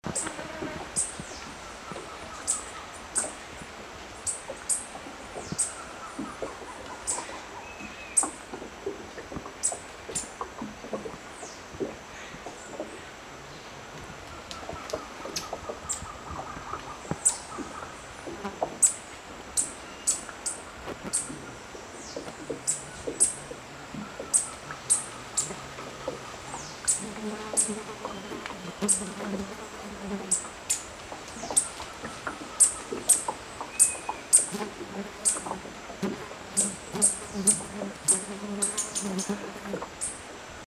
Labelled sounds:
Green-and-gold Tanager (Tangara schrankii)
- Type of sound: call
- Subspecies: schrankii
- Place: Novo Progresso, State of Pará, Brazil
- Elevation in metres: 260
- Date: 2019-06-18 07:30